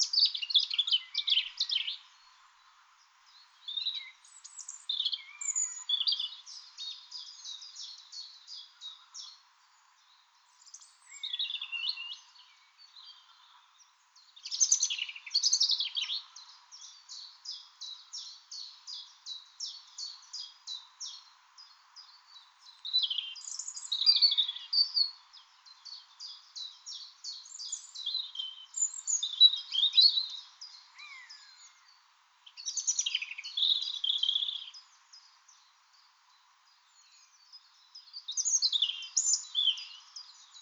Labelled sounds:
European Robin (Erithacus rubecula)
- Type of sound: song